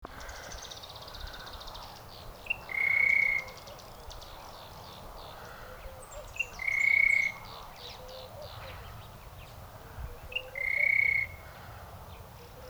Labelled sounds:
Brubru (Nilaus afer)
- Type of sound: call
- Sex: female, male
- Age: adult
- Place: Perdeberg area, Petrusburg, Free State, South Africa
- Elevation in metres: 1200
- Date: 2023-03-21 08:00
- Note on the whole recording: male and female calling from Eucalyptus trees - male tail is fanning when giving vocalization